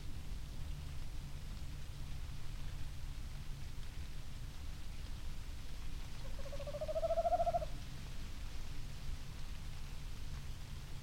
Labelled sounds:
Tawny Owl (Strix aluco)
- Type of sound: call